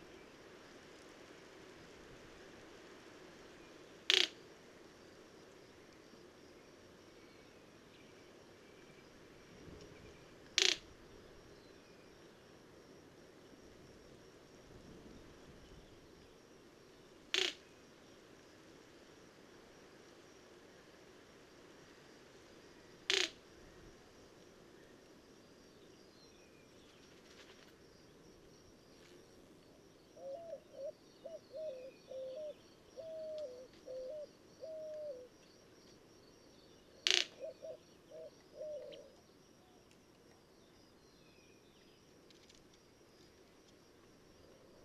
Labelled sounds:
Greater Roadrunner (Geococcyx californianus)
- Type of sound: bill rattle